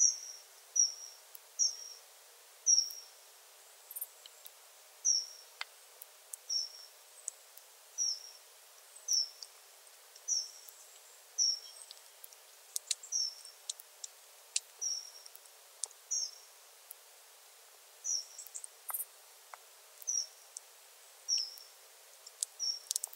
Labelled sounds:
Spotted Nutcracker (Nucifraga caryocatactes)
- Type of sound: call